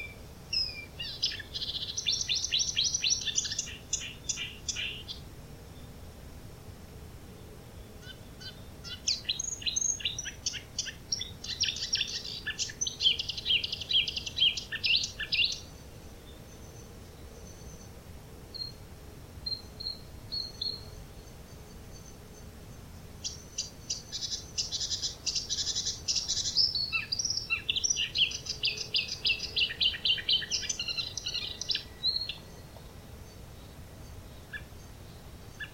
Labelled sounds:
Marsh Warbler (Acrocephalus palustris)
- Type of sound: song